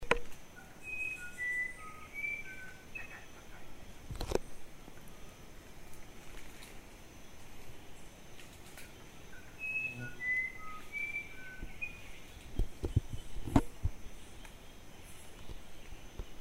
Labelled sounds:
Musician Wren (Cyphorhinus arada)
- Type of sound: song
- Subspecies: salvini
- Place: Altos del Tigre, Villa Garzon Putumayo, Colombia
- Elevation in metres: 800
- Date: 2012-09-15